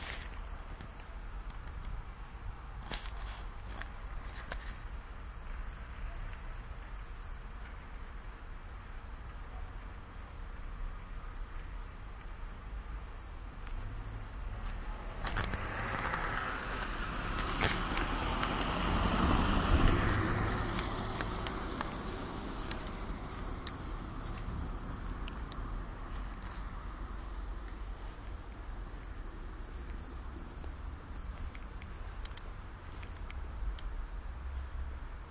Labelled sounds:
Great Tit (Parus major)
- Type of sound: song
- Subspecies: major
- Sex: male
- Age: adult
- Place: Gmina Kęty (near Kęty), Powiat oświęcimski, Małopolskie, Poland
- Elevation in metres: 280
- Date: 2022-02-15 14:05